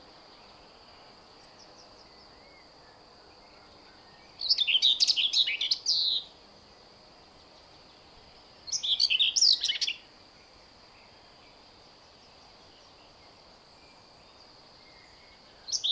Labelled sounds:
Common Whitethroat (Curruca communis)